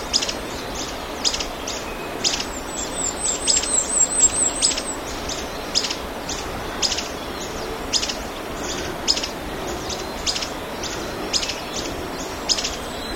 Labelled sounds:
White-throated Tyrannulet (Mecocerculus leucophrys)
- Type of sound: dawnsong